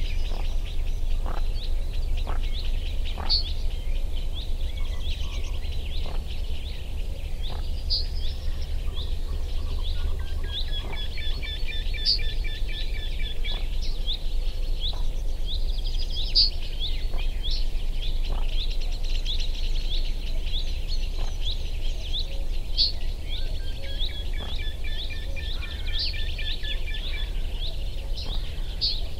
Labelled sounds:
Common Merganser (Mergus merganser)
- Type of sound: song